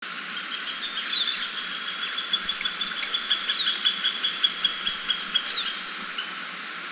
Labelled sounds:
Slaty-breasted Wood Rail (Aramides saracura)
- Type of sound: call
- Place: São Miguel Arcanjo, São Miguel Arcanjo, State of São Paulo, Brazil
- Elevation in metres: 800
- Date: 2018-10-23 06:00
- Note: FCF 2487